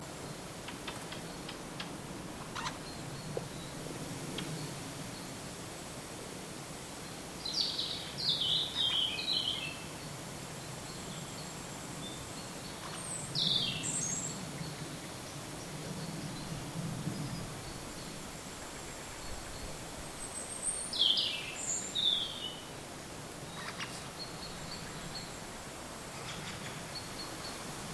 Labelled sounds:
Ring Ouzel (Turdus torquatus)
- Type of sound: call
- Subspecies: alpestris
- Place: Gotha (near Kurort Brotterode), Thüringen, Germany
- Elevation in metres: 900
- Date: 2016-04-19 12:00